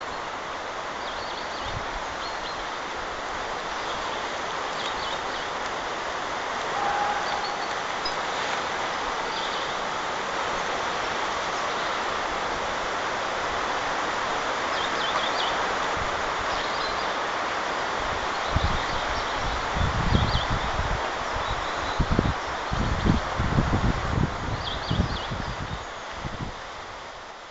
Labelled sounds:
Great Tit (Parus major)
- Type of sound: A typical phrase taiga population, immitation of Dusky Warbler(Phylloscopus fuscatus) song bird-seen:no playback-used:no
- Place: Zavolzhe, Russian Federation
- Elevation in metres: 120
- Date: 2012-09-15
- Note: A typical phrase taiga population, immitation of Dusky Warbler(Phylloscopus fuscatus) song